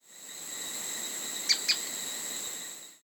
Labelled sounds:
Mouse-colored Tyrannulet (Phaeomyias murina)
- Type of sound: call
- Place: Cabo Frio camp -- Biological Dynamics of Forest Fragments Project, Brazil
- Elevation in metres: 130
- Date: 2018-07-14 17:31